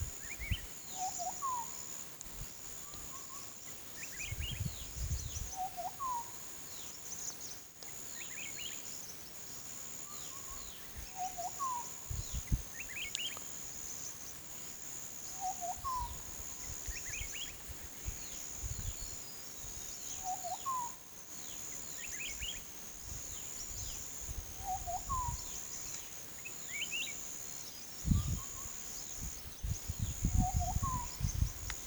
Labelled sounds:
Large Scimitar Babbler (Erythrogenys hypoleucos)
- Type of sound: call
- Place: 2nd Viewpoint Tat Mok National Park Phetchabun, Thailand
- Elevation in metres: 600
- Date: 2019-01-29 09:30
- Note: Unmodified recording taken at roadside in dry forestry area with lots of secondary growth including extensive bamboo. Originally submitted as unidentified. Discussed in forum and identified